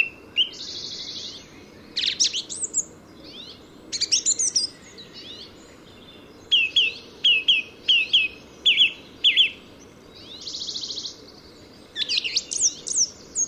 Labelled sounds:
Song Thrush (Turdus philomelos)
- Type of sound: song